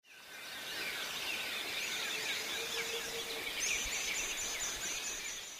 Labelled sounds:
Variegated Antpitta (Grallaria varia)
- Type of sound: song
- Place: Araponga, Minas Gerais, Brazil
- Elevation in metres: 1200
- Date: 2014-11-06 06:00